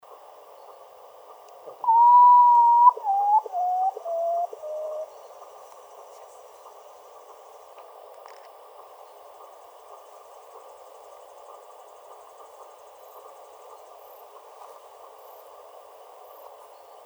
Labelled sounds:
Common Potoo (Nyctibius griseus)
- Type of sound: song
- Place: Estação Ecológica de Bananal, Bananal, São Paulo, Brazil
- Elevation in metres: 1400
- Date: 2015-01-03 20:23